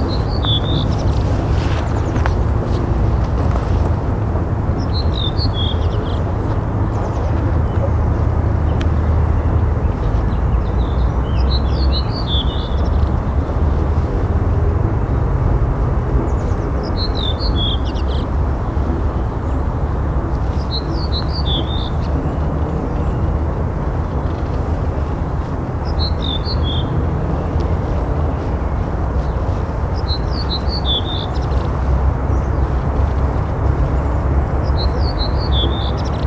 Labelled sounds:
Redwing (Turdus iliacus)
- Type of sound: song